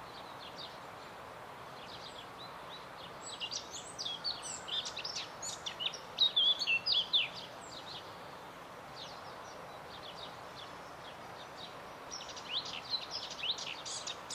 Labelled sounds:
Eurasian Blackcap (Sylvia atricapilla)
- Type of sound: song